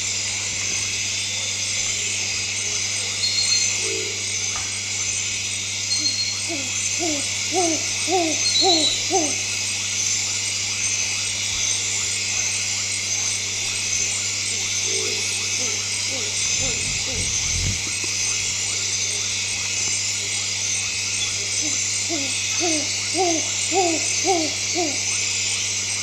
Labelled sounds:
Mottled Owl (Strix virgata)
- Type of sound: call